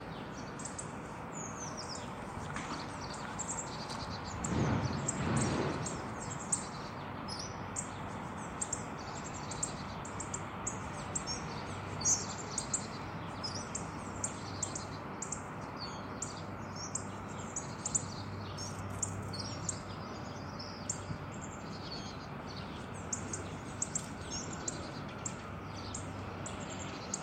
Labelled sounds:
Hawfinch (Coccothraustes coccothraustes)
- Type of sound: call
- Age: adult
- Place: Observatorielunden (near Stockholm), Stockholm Municipality, Stockholms län, Sweden
- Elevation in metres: 40
- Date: 2021-05-04 08:30
- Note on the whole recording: 4 birds giving calls of different kinds,chasing eatchother